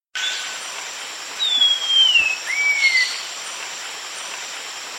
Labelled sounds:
Coraya Wren (Pheugopedius coraya)
- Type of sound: song
- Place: 'piste Armontabo', piste de Saut Maripa, Saint-Georges, French Guiana
- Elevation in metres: 90
- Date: 2019-01-26 11:00